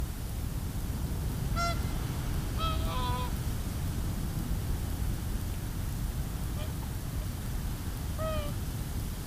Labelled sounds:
Whooper Swan (Cygnus cygnus)
- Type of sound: call, flight call, nocturnal flight call
- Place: Filey, North Yorkshire, England, United Kingdom
- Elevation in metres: 40
- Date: 2021-10-22 02:46